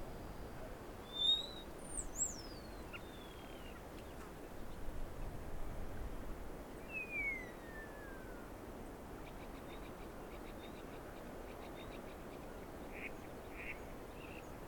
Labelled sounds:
Common Starling (Sturnus vulgaris)